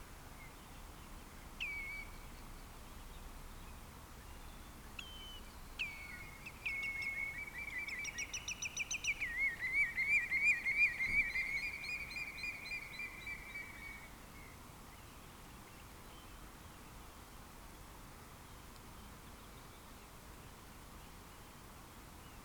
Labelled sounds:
Common Redshank (Tringa totanus)
- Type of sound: call, song
- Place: Dervaig, Argyll and Bute, Scotland, United Kingdom
- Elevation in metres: 0
- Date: 2015-04-15 21:54
- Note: Redshank calls ... not filtered ... open lavalier mics on T bar